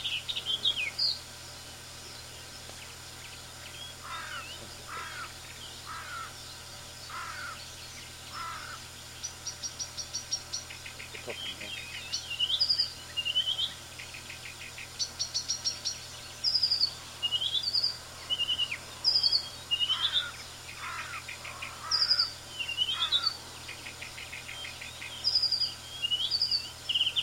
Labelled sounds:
Blyth's Reed Warbler (Acrocephalus dumetorum)
- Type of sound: song